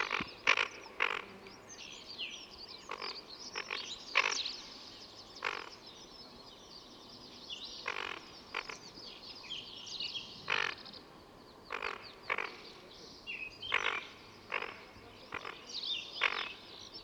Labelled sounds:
Tufted Duck (Aythya fuligula)